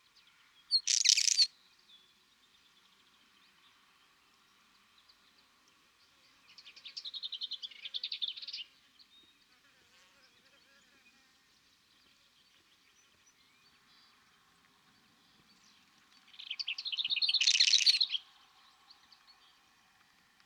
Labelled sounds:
Northern Wheatear (Oenanthe oenanthe)
- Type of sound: song
- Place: Arrondissement de Carpentras (near Bédoin), Vaucluse, Provence-Alpes-Côte d'Azur, France
- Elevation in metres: 1800
- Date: 2022-05-16 09:00